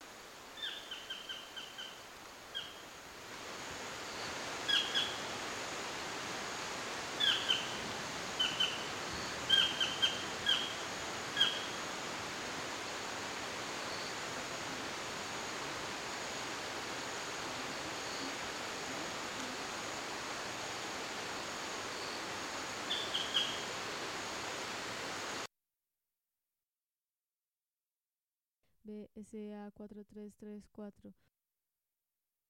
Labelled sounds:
Yellow-throated Toucan (Ramphastos ambiguus)
- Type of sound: song
- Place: Alto río Yurayaco, La Esmeralda, San José de la Fragua, Caquetá, Colombia
- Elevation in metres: 1000
- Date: 2000-09-01